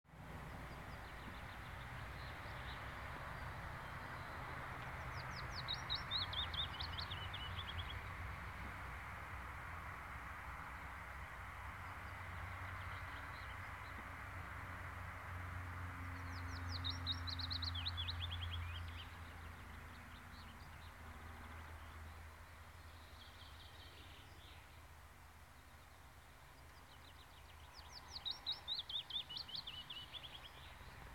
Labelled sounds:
Willow Warbler (Phylloscopus trochilus)
- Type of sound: song
- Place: Umeå, Västerbottens län, Sweden
- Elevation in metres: 10
- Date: 2017-05-30 10:00